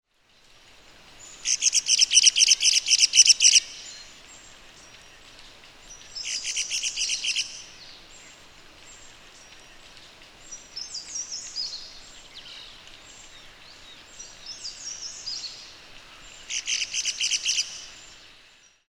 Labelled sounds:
Rufous Sibia (Heterophasia capistrata)